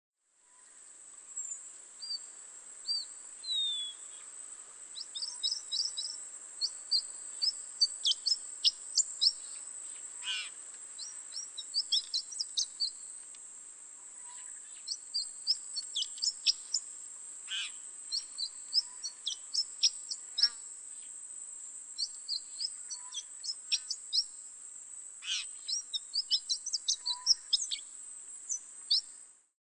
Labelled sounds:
Pin-tailed Whydah (Vidua macroura)
- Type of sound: song
- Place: Mahango Game reserve, Namibia
- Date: 2016-11-18 9:00